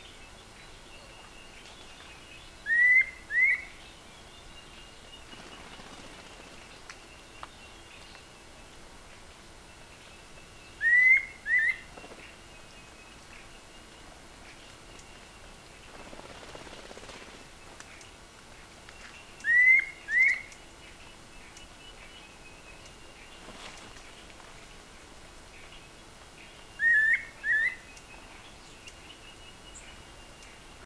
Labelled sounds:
Santa Marta Antpitta (Grallaria bangsi)
- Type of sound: song